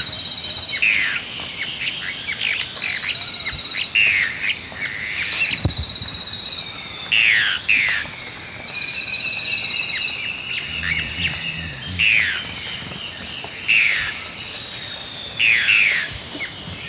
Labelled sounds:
Dusky-throated Antshrike (Thamnomanes ardesiacus)
- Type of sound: call